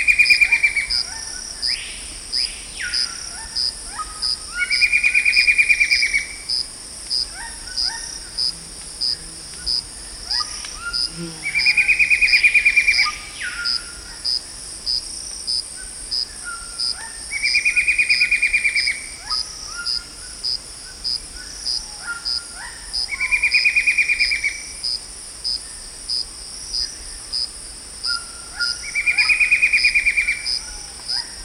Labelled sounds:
Tapajos Fire-eye (Pyriglena similis)
- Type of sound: song